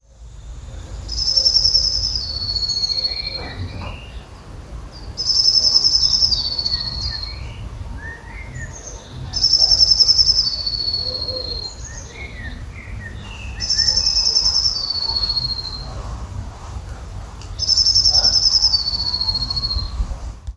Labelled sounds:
Eurasian Blue Tit (Cyanistes caeruleus)
- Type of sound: aberrant, song
- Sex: male
- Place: Watermaal-Bosvoorde, Brussels Hoofdstedelijk Gewest, Belgium
- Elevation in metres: 90
- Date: 2020-04-23 20:00